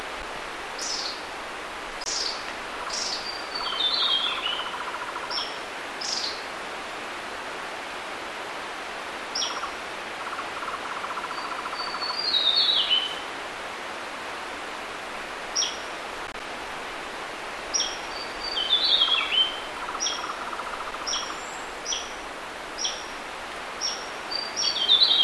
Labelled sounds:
Javan Tesia (Tesia superciliaris)
- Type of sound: alarm call, call, song
- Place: Gunung Gede National Park, Java, Indonesia
- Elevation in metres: 1800
- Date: 2014-09-30 11:00